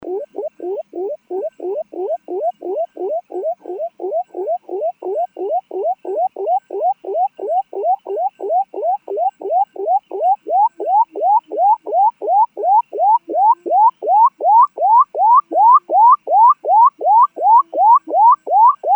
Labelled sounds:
Fiery-necked Nightjar (Caprimulgus pectoralis)
- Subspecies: fervidus
- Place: Moremi, Ngamiland East, North-West District, Botswana
- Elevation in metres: 950
- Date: 1964-12-13 04:30